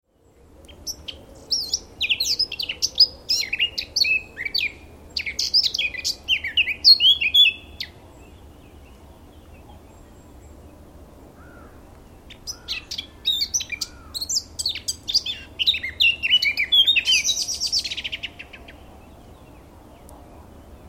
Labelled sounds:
Eurasian Blackcap (Sylvia atricapilla)
- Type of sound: song
- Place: Lagoíña do Carreirón, Illa de Arousa, Pontevedra, Galicia, Spain
- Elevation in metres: 10
- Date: 2021-07-25 10:00